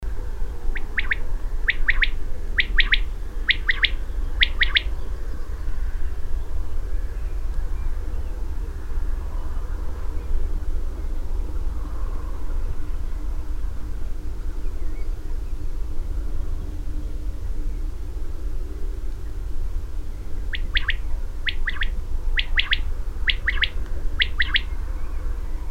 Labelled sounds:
Common Quail (Coturnix coturnix)
- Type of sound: call
- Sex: male
- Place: Ryedale District (near Helperthorpe), North Yorkshire, England, United Kingdom
- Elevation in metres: 100
- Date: 2008-06-13 21:51
- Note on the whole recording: Quail calling ... parabolic ... not filtered